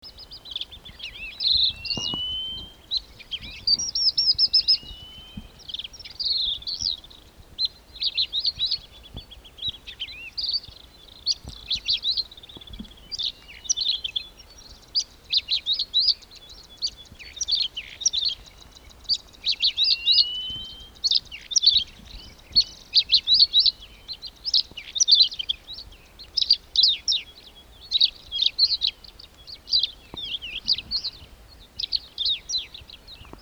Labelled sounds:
Melodious Lark (Mirafra cheniana)
- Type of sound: imitation, song
- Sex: male
- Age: adult
- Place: Philippolis road site 1, Jagersfontein, Free State, South Africa
- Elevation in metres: 1400
- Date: 2021-12-20 06:30